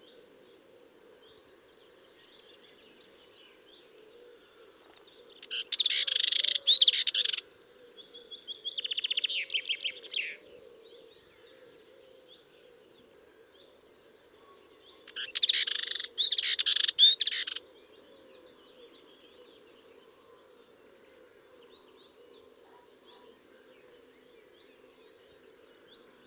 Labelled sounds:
Dartford Warbler (Curruca undata)
- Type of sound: song